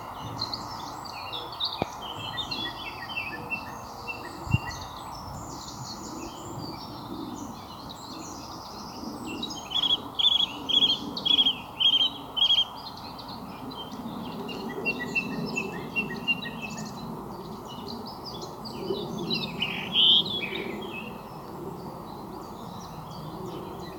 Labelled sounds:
Song Thrush (Turdus philomelos)
- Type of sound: song